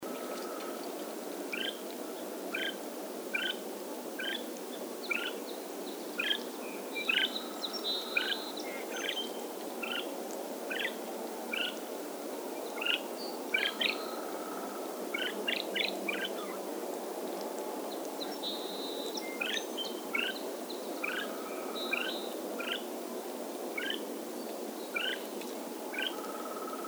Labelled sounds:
Northern Shrike (Lanius borealis)
- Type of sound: call, song
- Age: adult
- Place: Sillery, Communauté-Urbaine-de-Québec, Québec, Canada
- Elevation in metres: 50
- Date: 2020-04-24 07:25